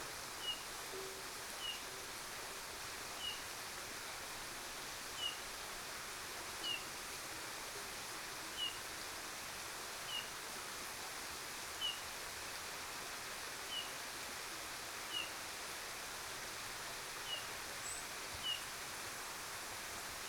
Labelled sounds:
Eurasian Bullfinch (Pyrrhula pyrrhula)
- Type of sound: call
- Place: Arrondissement d'Oloron-Sainte-Marie (near Larrau), Pyrénées-Atlantiques, Nouvelle-Aquitaine, France
- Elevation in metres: 600
- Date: 2022-07-29 12:00